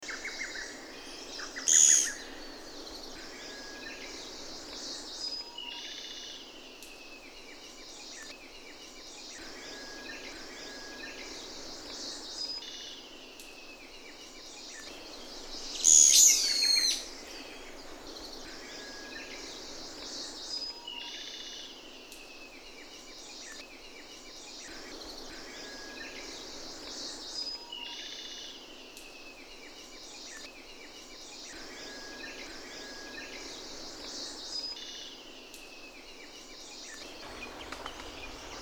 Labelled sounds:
Japanese Pygmy Woodpecker (Yungipicus kizuki)
- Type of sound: call, song
- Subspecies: matsudairai
- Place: Miyake-jima, lakeside (2), Japan
- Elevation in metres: 60
- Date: 2013-06-19 08:04
- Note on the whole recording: Same bird as on XC155862. This cut has been edited to remove unwanted noise. Tall deciduous woodland